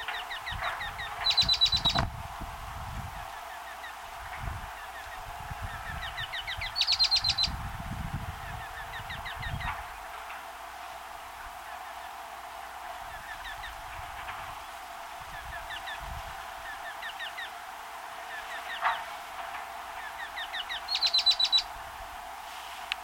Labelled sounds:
Serra Antwren (Formicivora serrana)
- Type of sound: alarm call